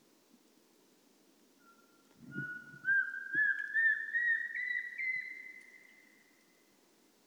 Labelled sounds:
Eurasian Pygmy Owl (Glaucidium passerinum)
- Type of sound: call
- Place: Bäcksjön, Umeå, Västerbottens län, Sweden
- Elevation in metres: 70
- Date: 2018-08-23 21:00
- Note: Autumn "song"